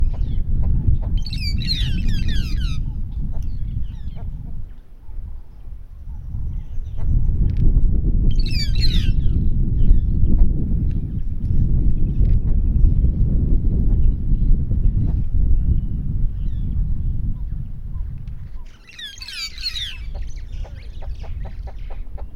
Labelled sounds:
White-headed Buffalo Weaver (Dinemellia dinemelli)
- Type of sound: song
- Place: Kimani Gate, Amboseli, Kajiado County, Kenya
- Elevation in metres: 1100
- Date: 2017-12-26 10:30